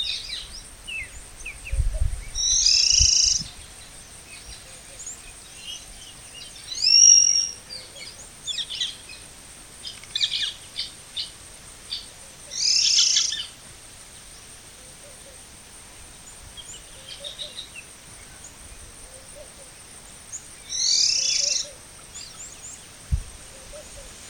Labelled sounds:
Chestnut-bellied Starling (Lamprotornis pulcher)